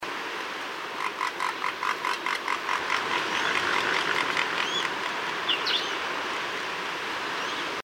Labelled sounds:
Red-footed Booby (Sula sula)
- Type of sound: song
- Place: Praia do Sancho, Fernando de Noronha archipelago - PE, Brazil
- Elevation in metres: 0
- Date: 2003-07-08 06:54
- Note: woodland and scrub at top of 50 m cliff